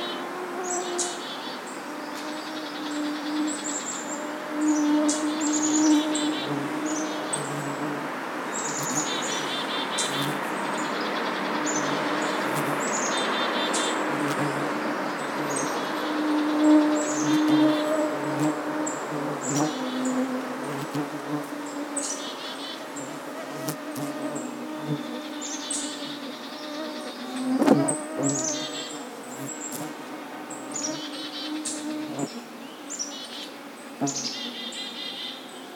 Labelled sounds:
Black-capped Chickadee (Poecile atricapillus)
- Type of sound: call